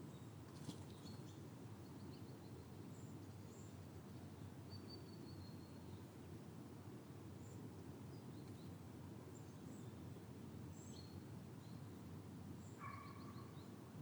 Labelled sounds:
Eurasian Blue Tit (Cyanistes caeruleus)
- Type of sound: call